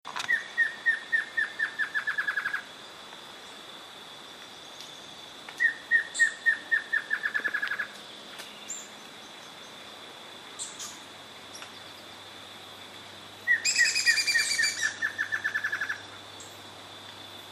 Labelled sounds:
Plain Antvireo (Dysithamnus mentalis)
- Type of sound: song
- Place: Viçosa, Minas Gerais, Brazil
- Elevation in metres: 800
- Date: 2012-04-21 08:00